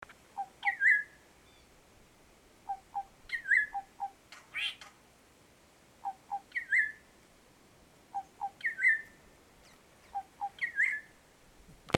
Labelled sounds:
Slate-colored Boubou (Laniarius funebris)
- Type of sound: song
- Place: Awash NP, Oromia, Ethiopia
- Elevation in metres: 1000
- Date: 2020-11-29 10:30
- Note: Most likely a Slate-colored Boubou , but I am not sure